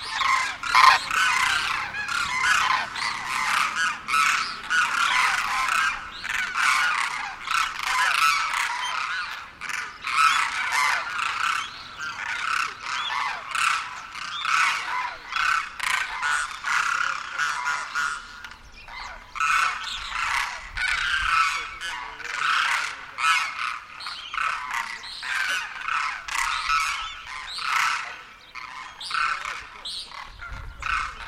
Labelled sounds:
Demoiselle Crane (Grus virgo)